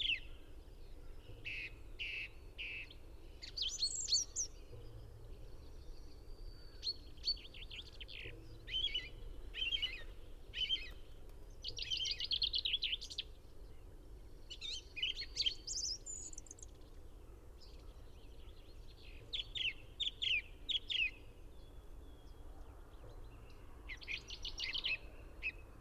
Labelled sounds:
Song Thrush (Turdus philomelos)
- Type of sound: song